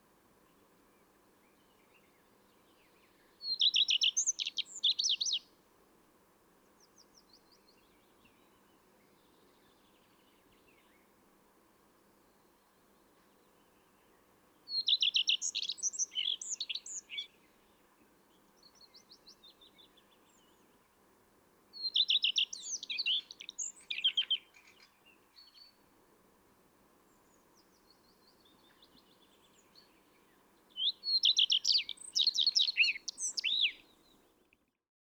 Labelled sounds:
Common Whitethroat (Curruca communis)
- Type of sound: song